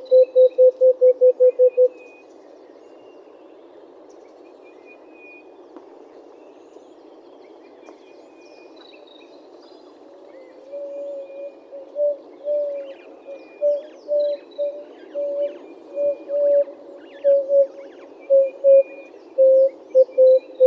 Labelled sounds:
Emerald-spotted Wood Dove (Turtur chalcospilos)
- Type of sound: song